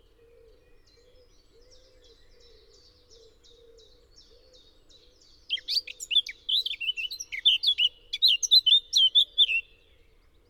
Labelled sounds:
Eurasian Blackcap (Sylvia atricapilla)
- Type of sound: song